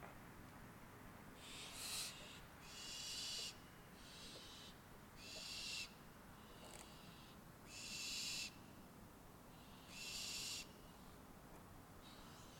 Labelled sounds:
Western Barn Owl (Tyto alba)